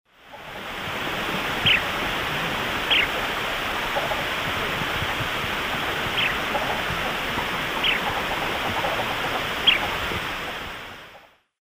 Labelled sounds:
Collared Plover (Charadrius collaris)
- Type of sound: call, calls
- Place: Loreto/Ucayali: Río Ucayali, ca. 60 km N of Pucallpa, Peru
- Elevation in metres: 150